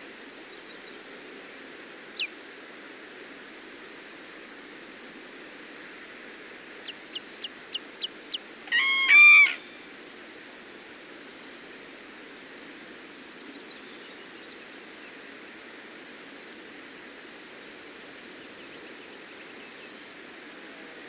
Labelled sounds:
Common Crane (Grus grus)